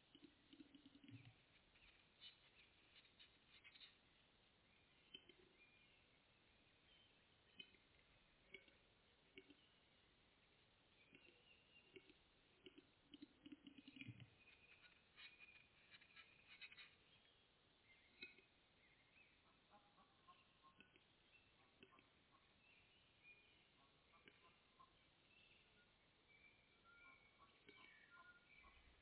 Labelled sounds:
Western Capercaillie (Tetrao urogallus)
- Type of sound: song